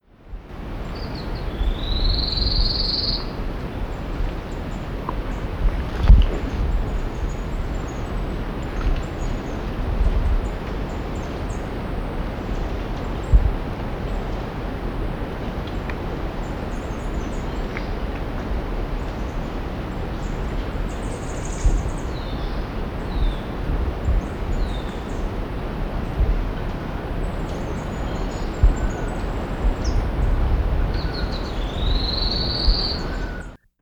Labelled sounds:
Foothill Elaenia (Myiopagis olallai)
- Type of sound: song
- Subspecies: coopmansi
- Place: Bosque Guayabito, Amalfi, Antioquia, Colombia
- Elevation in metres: 1750
- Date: 2002-01-24 09:00
- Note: Recording archived at IAvH-BSA 19580 (Colección de Sonidos-Instituto Humboldt). Two song bouts of the same individual. These recordings were made in a large fragment of pluvial premontane forest. Bosque Guayabito is one of several cloud forest sites in the Amalfi-Anorí region of the northern Central cordillera where we've discovered this "Antioquia Myiopagis", which was provisionally reported as M. caniceps (rightly so!) in Ornitología Neotropical {2008}19:495–515. A specimen (eventually the paratype) was taken at this locality on 4 January 2005: does it look to you like a M. olallai? The holotype is from a different locality, also in Amalfi. Check out our forthcoming paper in Zootaxa